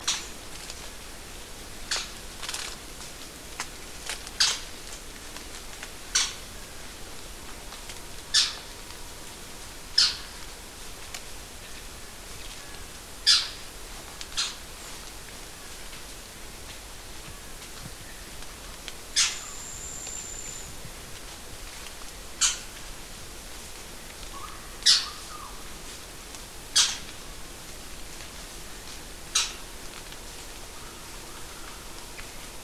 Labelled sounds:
Canebrake Groundcreeper (Clibanornis dendrocolaptoides)